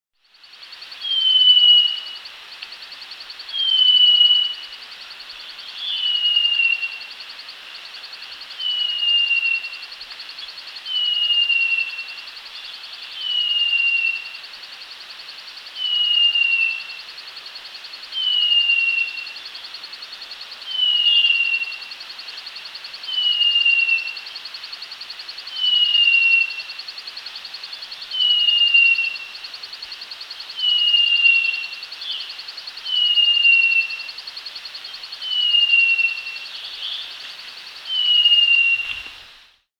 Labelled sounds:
Tawny-crowned Greenlet (Tunchiornis ochraceiceps)
- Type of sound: song
- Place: Reserva Natural Palmarí, Río Javarí, Amazonas, Brazil
- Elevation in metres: 50
- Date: 2010-08-05 8:30